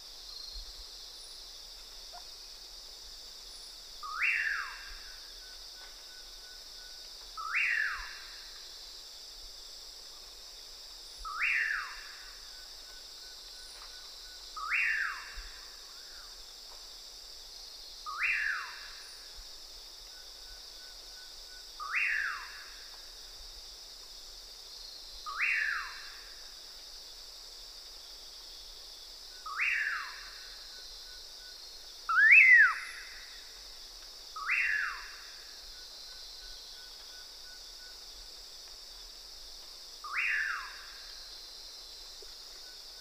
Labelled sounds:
Pauraque (Nyctidromus albicollis)